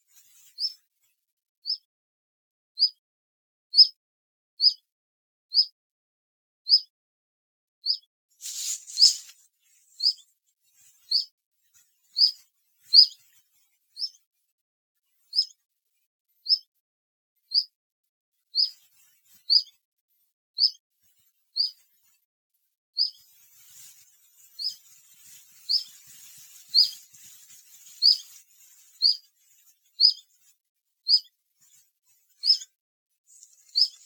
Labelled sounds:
Common Chiffchaff (Phylloscopus collybita)
- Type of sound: call
- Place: Ås, Viken, Norway
- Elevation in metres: 80
- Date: 2019-10-06 15:30